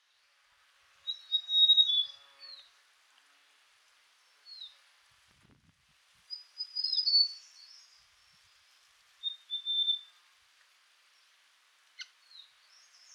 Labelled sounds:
Mountain Tailorbird (Phyllergates cucullatus)
- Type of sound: song
- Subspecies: coronatus
- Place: Phou Sam Soum, Xiangkhouang, Laos
- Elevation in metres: 2400
- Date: 2022-04-09 09:15